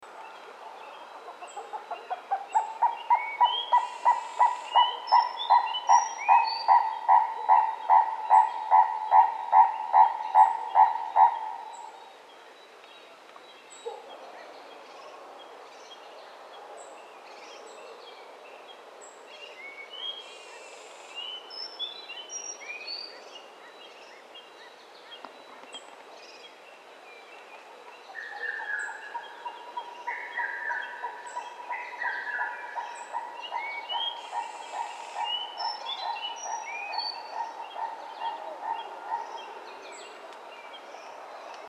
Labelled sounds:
Purple-crested Turaco (Gallirex porphyreolophus)
- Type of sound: song
- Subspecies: porphyreolophus
- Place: Dlinza Forest, Eshowe, South Africa
- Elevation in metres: 500
- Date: 2019-11-09 16:10